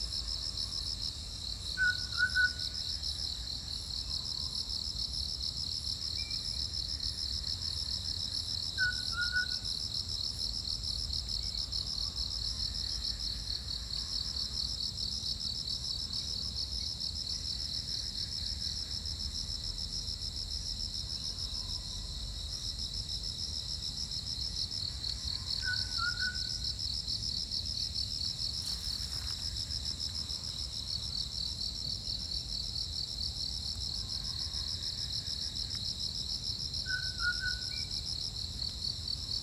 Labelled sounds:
Streak-breasted Scimitar Babbler (Pomatorhinus ruficollis)
- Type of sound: song